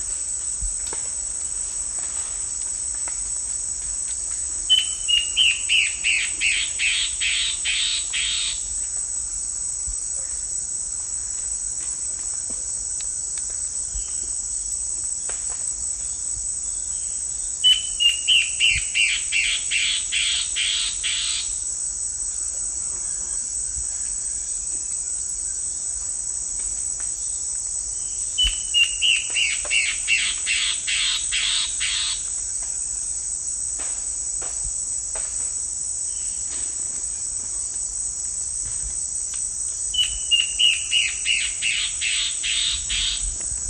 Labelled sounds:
Peruvian Warbling Antbird (Hypocnemis peruviana)
- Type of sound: song